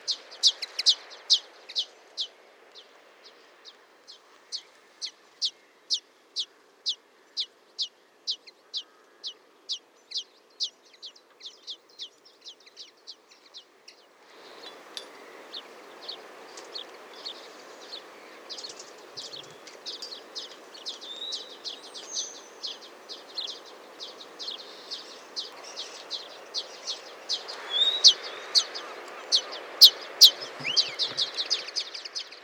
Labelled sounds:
Common Linnet (Linaria cannabina)
- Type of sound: call
- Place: Ouessant, Finistère, Bretagne, France
- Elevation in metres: 30
- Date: 2020-08-18 08:00